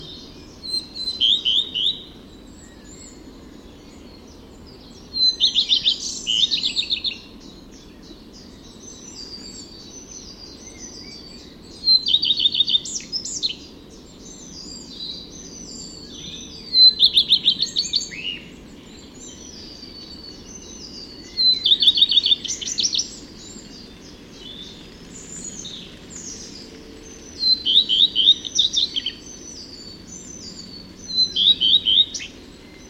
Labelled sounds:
Common Redstart (Phoenicurus phoenicurus)
- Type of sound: song
- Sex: male
- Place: Wassenaar, Wassenaar, Zuid-Holland, Netherlands
- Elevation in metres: 10
- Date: 2020-05-22 06:16